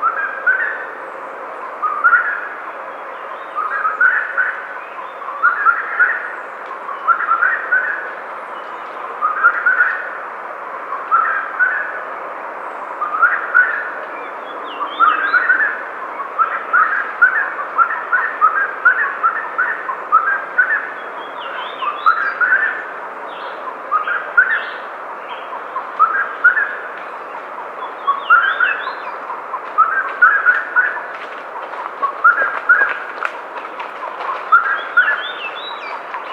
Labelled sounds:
Russet-naped Wood Rail (Aramides albiventris)
- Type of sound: song